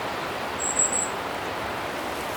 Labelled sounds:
Golden-crowned Kinglet (Regulus satrapa)
- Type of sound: call
- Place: Peaceful Valley - Camp Dick, Colorado, United States
- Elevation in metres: 2800
- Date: 2018-06-07 12:30
- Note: Natural vocalization as bird was half way up in a Sub-alpine Fir